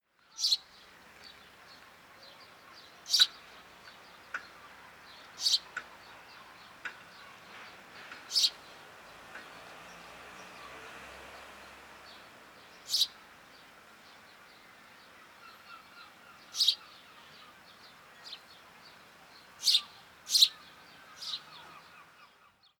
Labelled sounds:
House Sparrow (Passer domesticus)
- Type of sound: song
- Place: Bergantiños (near Laxe), A Coruña, Galicia, Spain
- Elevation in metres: 10
- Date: 2017-07-05 16:00